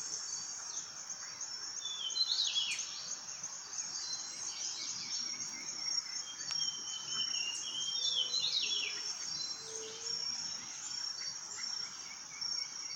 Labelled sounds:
Rufous-breasted Wren (Pheugopedius rutilus)
- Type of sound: song